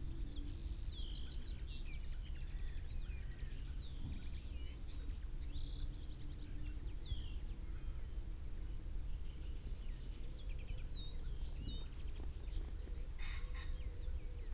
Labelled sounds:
Willow Warbler (Phylloscopus trochilus)
- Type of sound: song